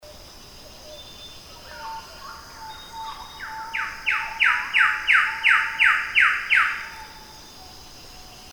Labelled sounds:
Wilson's Bird-of-paradise (Diphyllodes respublica)
- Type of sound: song
- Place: above Wailebed, Batanta Island, Papua Barat, Indonesia
- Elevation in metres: 330
- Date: 2008-08-26